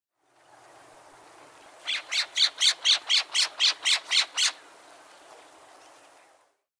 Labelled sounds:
Woodhouse's Scrub Jay (Aphelocoma woodhouseii)
- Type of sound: flight call
- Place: bird feeders on Foothills Road, Portal, Arizona, United States
- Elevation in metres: 1400
- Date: 2013-03-14 15:25